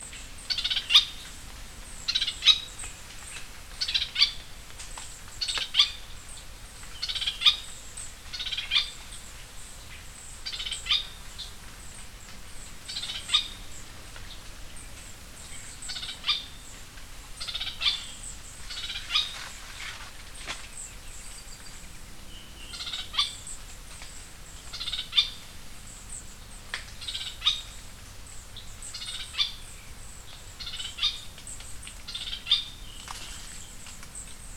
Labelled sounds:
Rufous-capped Spinetail (Synallaxis ruficapilla)
- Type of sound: song
- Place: Ubatuba - Folha Seca road, Sao Paulo, Brazil
- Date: 2004-07-23 10:00
- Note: ID certainty 100%. (Archiv. tape 322 side A track 29 seq. A)